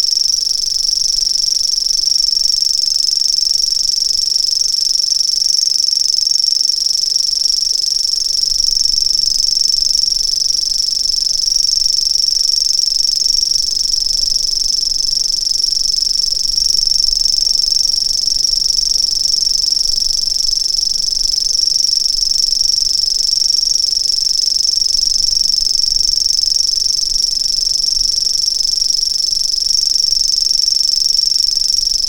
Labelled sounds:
Common Grasshopper Warbler (Locustella naevia)
- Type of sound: song